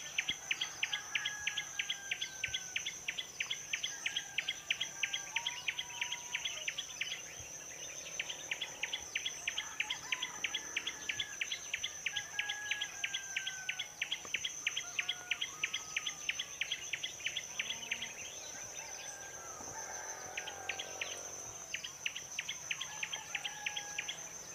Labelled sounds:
Yellow-breasted Apalis (Apalis flavida)
- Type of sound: song
- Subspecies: caniceps
- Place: Parawi - nord Dalaba, Guinea
- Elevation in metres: 1200
- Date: 2022-05-22 07:00